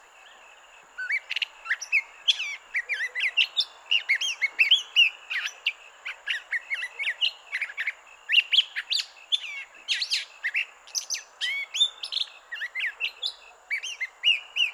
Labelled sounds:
Curve-billed Thrasher (Toxostoma curvirostre)
- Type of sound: call, song
- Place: Oaxaca, San Augustin Etla, terreno de Golf, Mexico
- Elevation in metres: 1700
- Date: 2019-03-03 20:00
- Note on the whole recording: wildtronics mono amplified TAscam DR05 dawn song and calls